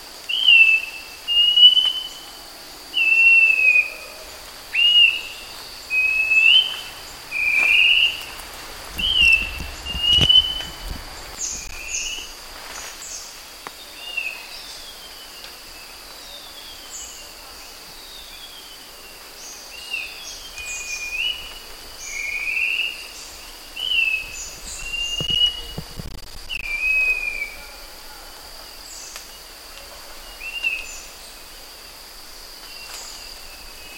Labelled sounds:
Great Shortwing (Heinrichia calligyna)
- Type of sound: song